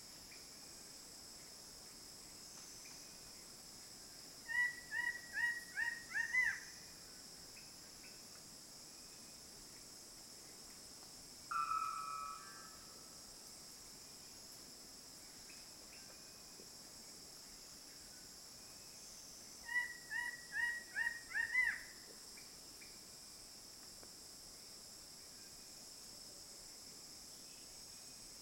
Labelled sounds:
Mouse-colored Antshrike (Thamnophilus murinus)
- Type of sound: song